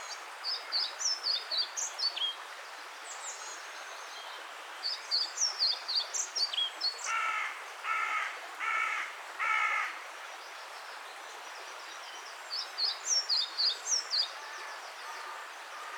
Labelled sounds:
European Pied Flycatcher (Ficedula hypoleuca)
- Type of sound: song